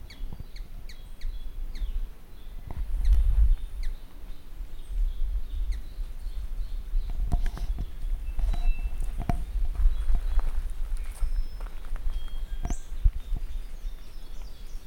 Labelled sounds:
Purple-throated Mountaingem (Lampornis calolaemus)
- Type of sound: call
- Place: Poas Volcano, Costa Rica
- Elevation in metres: 2300
- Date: 2022-04-23 07:30